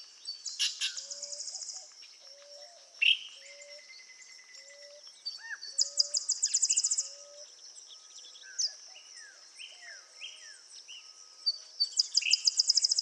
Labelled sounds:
Rufous-winged Sparrow (Peucaea carpalis)
- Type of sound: song